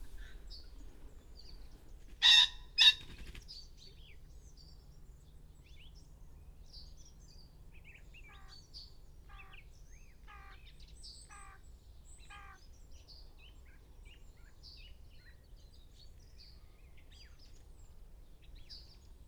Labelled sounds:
Common Pheasant (Phasianus colchicus)
- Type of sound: call
- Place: Ryedale District (near West Heslerton), North Yorkshire, England, United Kingdom
- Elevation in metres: 170
- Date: 2017-03-29 07:59